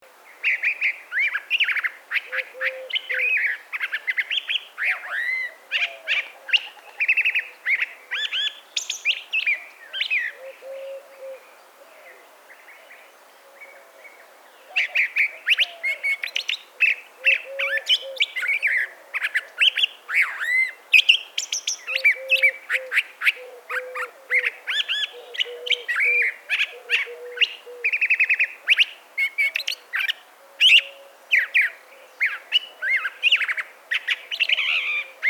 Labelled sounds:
Curve-billed Thrasher (Toxostoma curvirostre)
- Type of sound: song
- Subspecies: curvirostre
- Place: Animas Creek, Sierra Co., New Mexico, United States
- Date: 2008-02-24 09:00